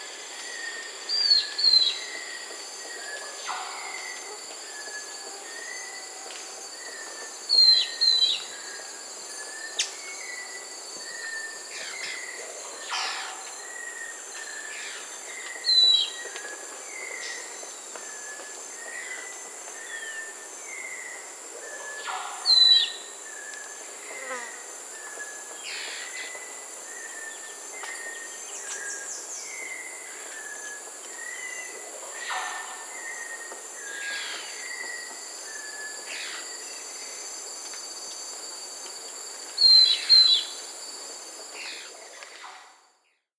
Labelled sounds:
White-plumed Antbird (Pithys albifrons)
- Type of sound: song
- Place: Reserva Natural La Isla Escondida, Orito, Putumayo, Colombia
- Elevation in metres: 850
- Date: 2018-12-30 09:00